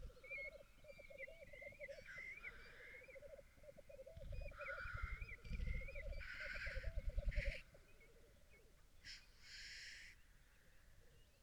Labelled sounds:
Black Grouse (Lyrurus tetrix)